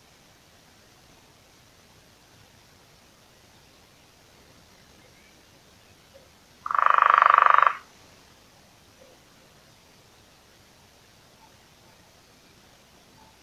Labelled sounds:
Lesser Spotted Woodpecker (Dryobates minor)
- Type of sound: drumming